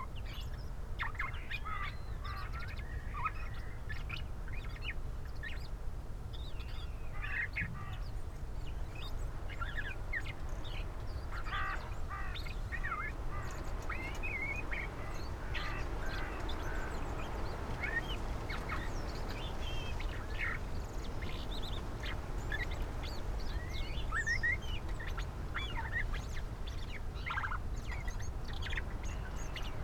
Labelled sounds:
Common Blackbird (Turdus merula)
- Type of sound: subsong